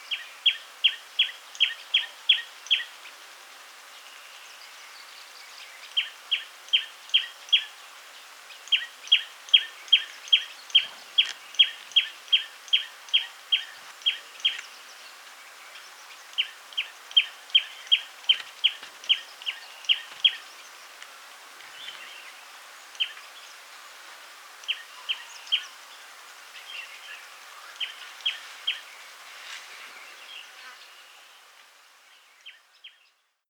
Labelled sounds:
Common Tailorbird (Orthotomus sutorius)
- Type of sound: song